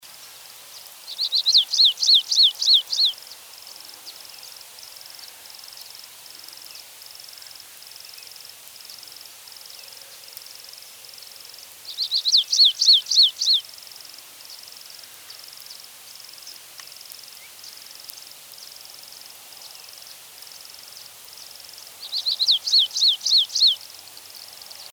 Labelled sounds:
Stripe-tailed Yellow Finch (Sicalis citrina)
- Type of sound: song
- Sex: male
- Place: Itirapina, SP, Brazil
- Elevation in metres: 750
- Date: 2001-04-19 08:40
- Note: Savanna with scattered bushes - sang mainly from perch on low bush but sometimes in flight - after song flight bird would glide down with tail sharply cocked (to display white undertail?)